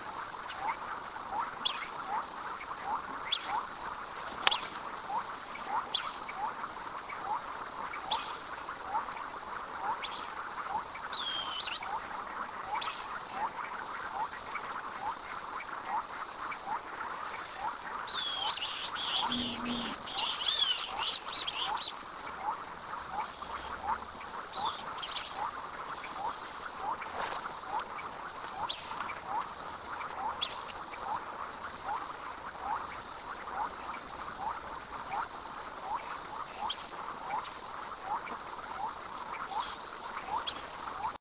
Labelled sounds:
Black-bellied Whistling Duck (Dendrocygna autumnalis)
- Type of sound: song